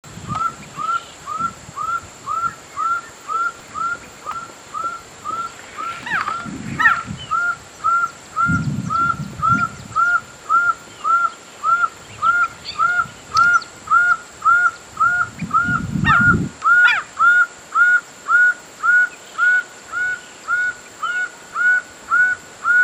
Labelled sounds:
Laughing Falcon (Herpetotheres cachinnans)
- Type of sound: song
- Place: Santa Rita do Novo Destino, Goiás, Chácara Jayrson, Brazil
- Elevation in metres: 500
- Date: 2018-04-28 17:14